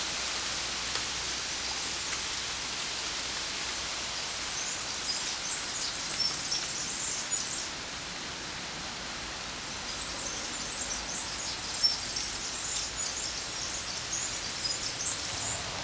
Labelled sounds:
European Serin (Serinus serinus)
- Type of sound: song